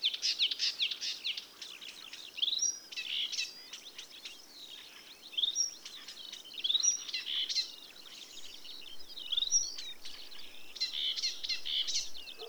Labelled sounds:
Blyth's Reed Warbler (Acrocephalus dumetorum)